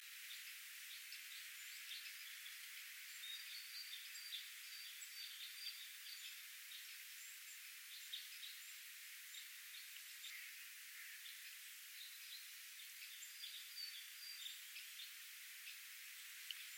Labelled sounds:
Red Crossbill (Loxia curvirostra)
- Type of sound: flight call
- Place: Sint Hubert, Mill en Sint Hubert, North Brabant, Netherlands
- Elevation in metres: 20
- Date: 2014-01-08 10:30